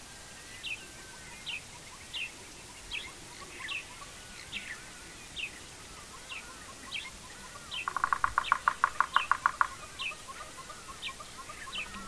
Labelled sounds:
Bearded Woodpecker (Chloropicus namaquus)
- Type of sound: drumming